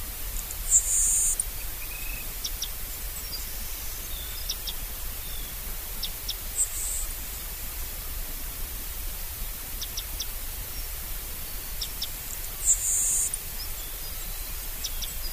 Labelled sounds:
Sedge Wren (Cistothorus stellaris)